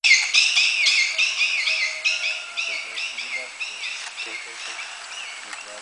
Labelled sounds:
Blue-bellied Parrot (Triclaria malachitacea)
- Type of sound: flight call, song
- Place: Rio Grande do Sul, Brazil
- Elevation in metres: 500
- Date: 2012-07-15 09:22